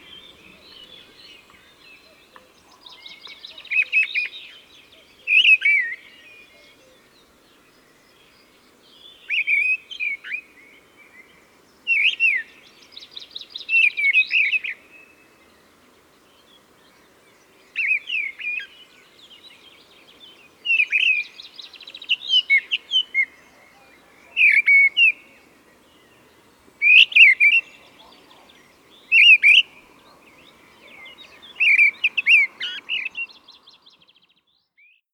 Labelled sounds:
Mistle Thrush (Turdus viscivorus)
- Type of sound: song